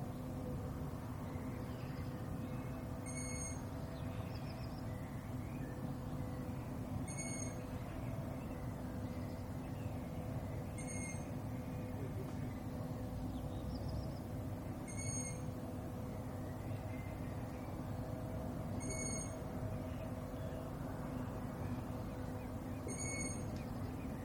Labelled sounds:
Long-eared Owl (Asio otus)